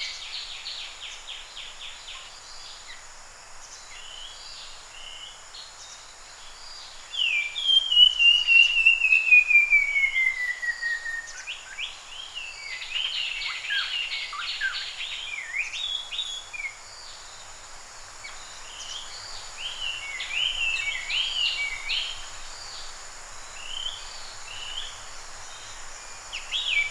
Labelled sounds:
Rufous-crowned Babbler (Malacopteron magnum)
- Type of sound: song